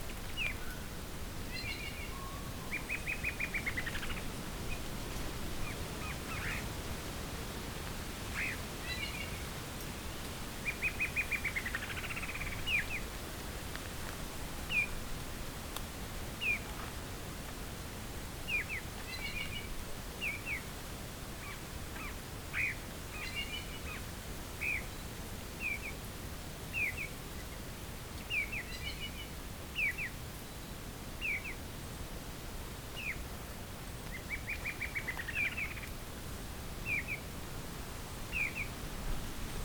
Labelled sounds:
Plain Antvireo (Dysithamnus mentalis)
- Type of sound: song
- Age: adult
- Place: Estreito, Maranhão Fazenda Monte pio, Brazil
- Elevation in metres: 240
- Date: 2023-07-09 10:12
- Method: in the hand